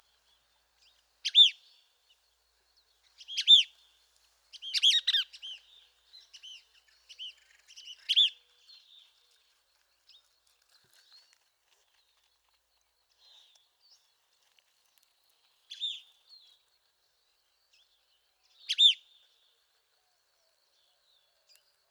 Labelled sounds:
Cassin's Kingbird (Tyrannus vociferans)
- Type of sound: call
- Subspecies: vociferans
- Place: Guadalupe Hidalgo, Soledad Etla, Oaxaca, Mexico
- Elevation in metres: 1600
- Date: 2022-05-24 08:15